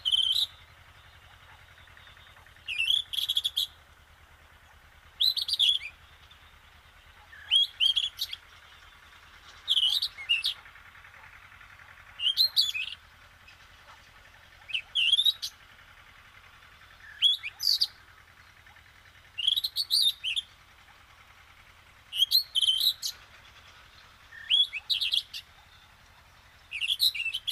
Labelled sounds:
Rufous-tailed Scrub Robin (Cercotrichas galactotes)
- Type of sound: song